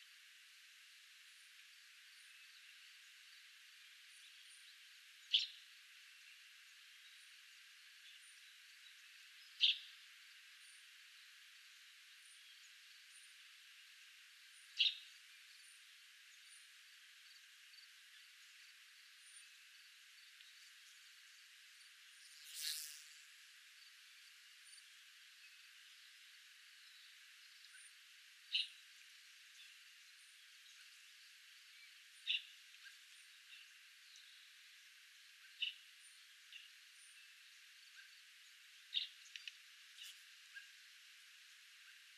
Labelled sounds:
American Grey Flycatcher (Empidonax wrightii)
- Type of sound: call